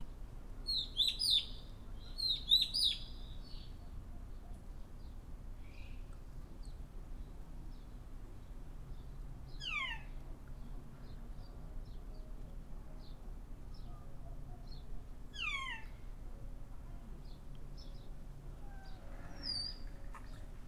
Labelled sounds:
Spotless Starling (Sturnus unicolor)
- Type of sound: song
- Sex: male
- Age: adult
- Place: Almansil (near Faro), Loulé, Faro, Portugal
- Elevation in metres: 10
- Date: 2022-09-30 17:20